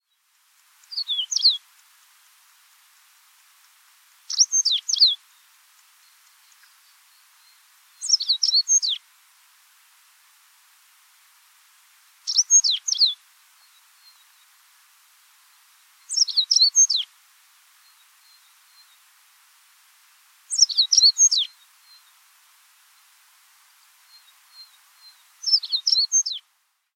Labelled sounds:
Yellow-fronted Canary (Crithagra mozambica)
- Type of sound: song
- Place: Shaw Park, Bathurst District, Eastern Cape, South Africa
- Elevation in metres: 70
- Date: 2017-02-09 07:02
- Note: Single bird calling from a fence